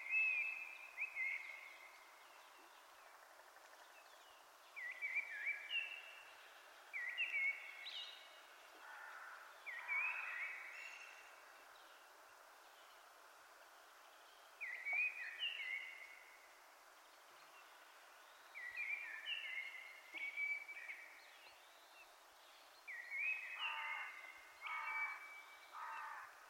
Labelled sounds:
Common Blackbird (Turdus merula)
- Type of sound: song